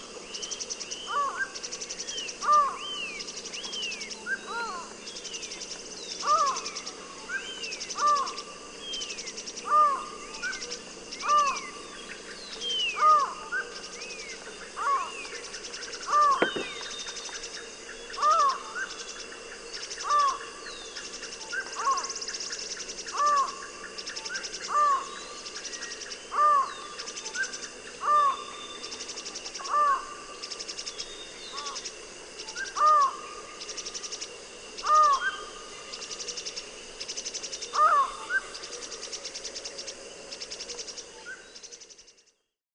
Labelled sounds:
Congo Serpent Eagle (Circaetus spectabilis)
- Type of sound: call